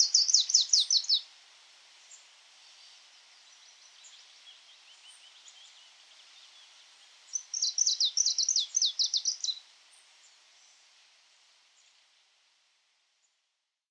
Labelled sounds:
Greenish Warbler (Phylloscopus trochiloides)
- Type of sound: song